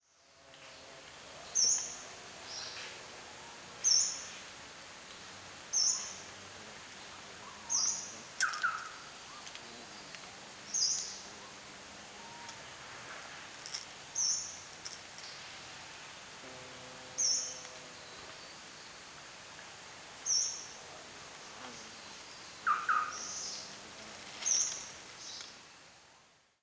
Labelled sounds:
Yellow-browed Warbler (Phylloscopus inornatus)
- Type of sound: call
- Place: Khlong Suan, Khlong Saeng Wildlife Sanctuary, Suratthani Province, Thailand
- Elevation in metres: 110
- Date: 2016-03-05 08:00